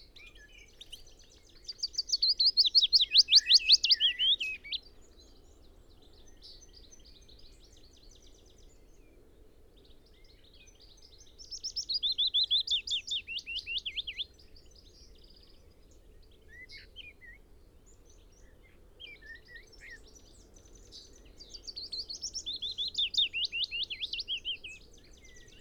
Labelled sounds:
Willow Warbler (Phylloscopus trochilus)
- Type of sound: song